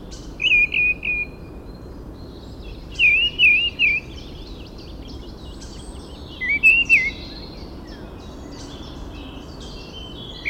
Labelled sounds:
Mistle Thrush (Turdus viscivorus)
- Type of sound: song